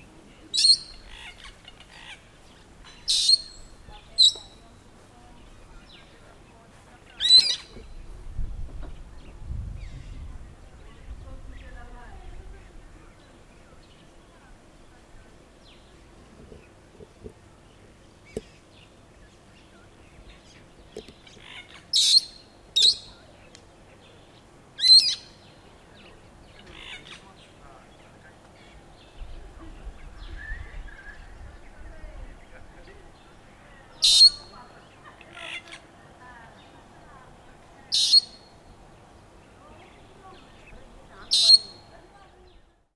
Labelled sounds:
Brown-headed Parrot (Poicephalus cryptoxanthus)
- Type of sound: call